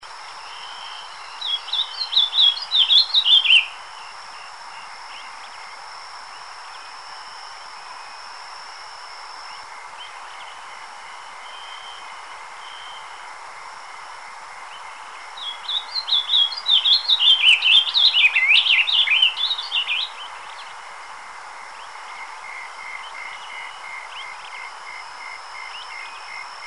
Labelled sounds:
Ultramarine Grosbeak (Cyanoloxia brissonii)
- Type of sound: song
- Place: Entre Rios, Paraiso del Tordo, Tarija, Bolivia
- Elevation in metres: 1150
- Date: 2005-02-22 18:45